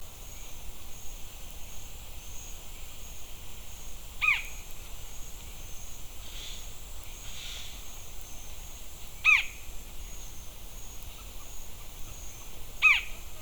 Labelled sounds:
Spot-backed Antwren (Herpsilochmus dorsimaculatus)